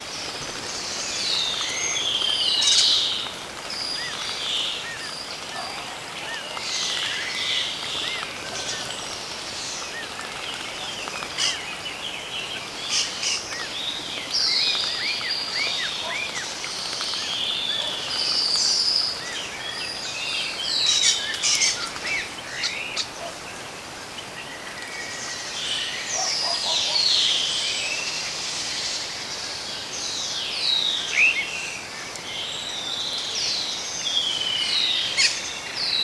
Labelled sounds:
Spotless Starling (Sturnus unicolor)
- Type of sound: call, song
- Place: Santa Maria, Tavira, Faro, Portugal
- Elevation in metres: 10
- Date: 2019-03-29 18:52
- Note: Gravador / Recorder - Zoom H1n - BOYA BY-MM1 Gravação feita em ribeiro ladeado por canaviais. / Recording made in a brook flanked by reeds